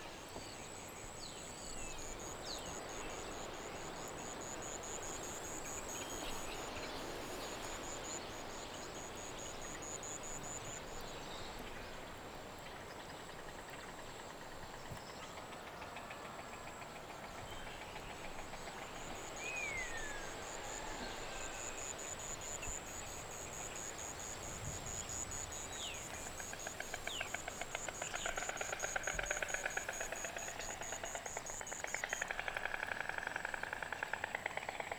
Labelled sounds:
Reed Cricket (Natula averni)
- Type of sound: calling song